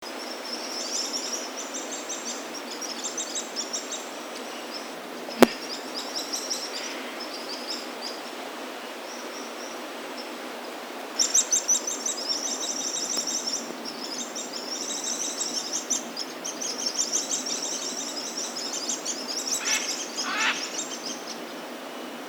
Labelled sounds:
Swallow-winged Puffbird (Chelidoptera tenebrosa)
- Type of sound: song
- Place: Cujubim, Rondônia, Brazil
- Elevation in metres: 110
- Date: 2014-11-06 07:00
- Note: FCF01137 - Fonoteca Casa da Floresta